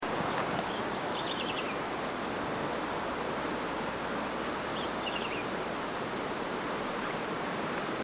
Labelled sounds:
Boulder Finch (Idiopsar brachyurus)
- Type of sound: call?
- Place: Huilloc (above Ollantaytambo), Peru
- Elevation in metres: 3800
- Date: 2005-09-15